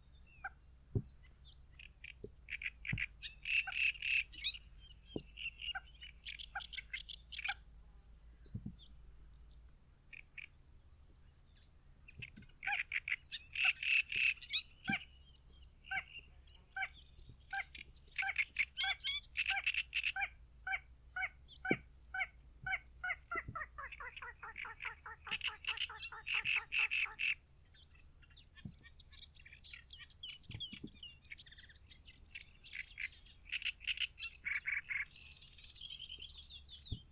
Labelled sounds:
Little Crake (Zapornia parva)